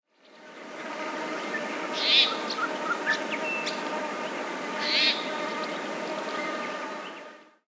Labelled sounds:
Satin Flycatcher (Myiagra cyanoleuca)
- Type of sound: call
- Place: Lune River, Huon Valley Council, Tasmania, Australia
- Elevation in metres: 50
- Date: 2020-11-18 11:30